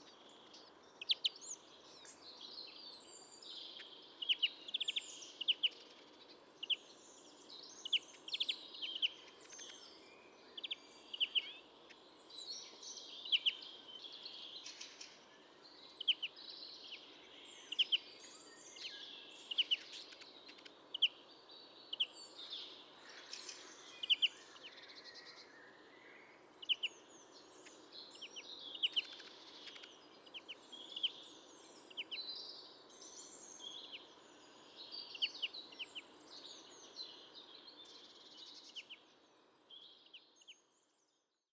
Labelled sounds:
European Greenfinch (Chloris chloris)
- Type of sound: call